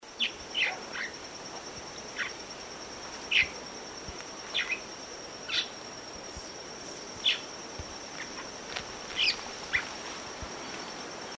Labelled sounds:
San Cristobal Mockingbird (Mimus melanotis)
- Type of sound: song
- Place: El Progreso, San Cristobal, Galapagos, Ecuador
- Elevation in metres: 165
- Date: 2008-07-27 08:45